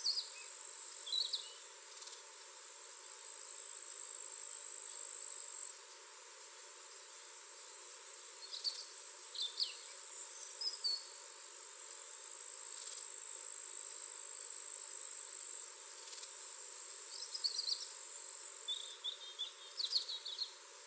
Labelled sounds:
European Robin (Erithacus rubecula)
- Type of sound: song